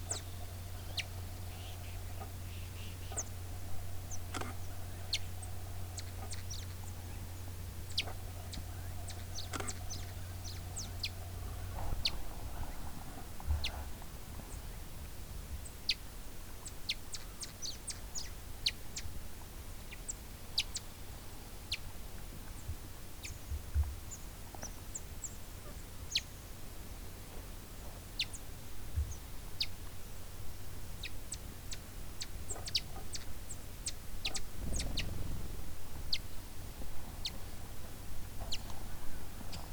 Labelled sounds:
Puna Yellow Finch (Sicalis lutea)
- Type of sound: song